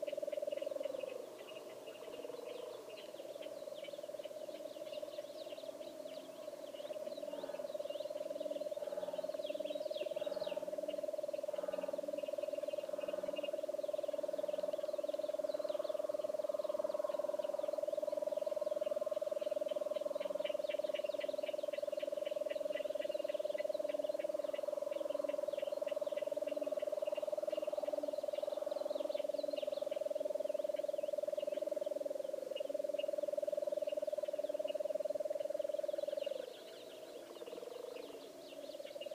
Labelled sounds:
Lesser Nighthawk (Chordeiles acutipennis)
- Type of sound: song